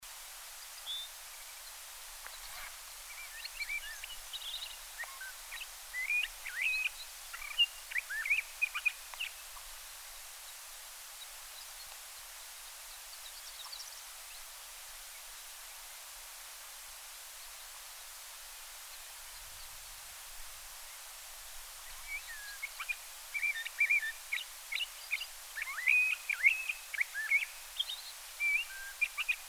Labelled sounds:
LeConte's Thrasher (Toxostoma lecontei)
- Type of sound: song
- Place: Kelso Dunes, San Bernardino County, California, United States
- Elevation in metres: 750
- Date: 1999-04-25 09:20